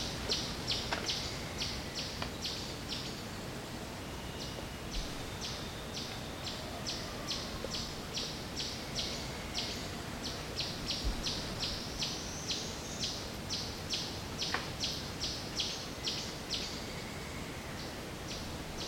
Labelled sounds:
Sparkling Violetear (Colibri coruscans)
- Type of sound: call